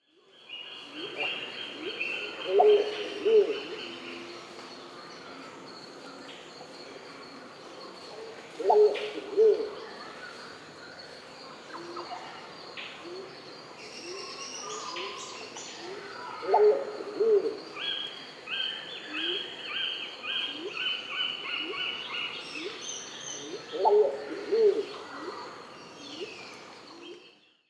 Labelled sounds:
Wompoo Fruit Dove (Ptilinopus magnificus)
- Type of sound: song
- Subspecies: assimilis
- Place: Old Coen Track, Iron Range National Park, Queensland, Australia
- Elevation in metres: 40
- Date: 2018-09-28 16:30